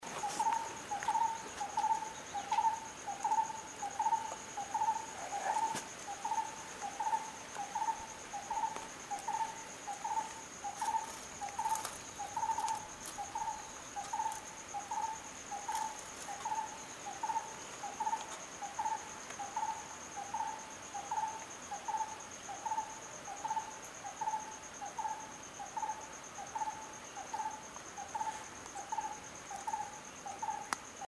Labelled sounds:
Brown-headed Barbet (Psilopogon zeylanicus)
- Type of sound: call
- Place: shoolpaneshwar wild life sanctuary, India
- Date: 2012-03-10